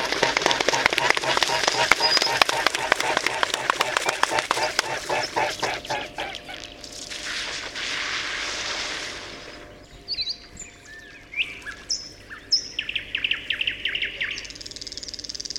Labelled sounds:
Mute Swan (Cygnus olor)